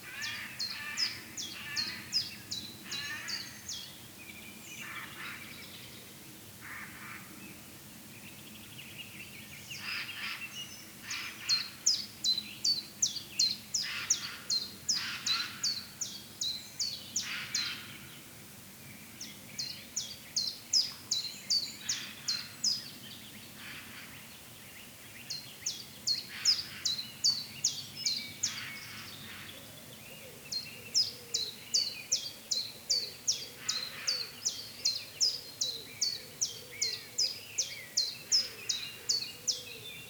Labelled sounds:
Eurasian Jay (Garrulus glandarius)
- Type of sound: call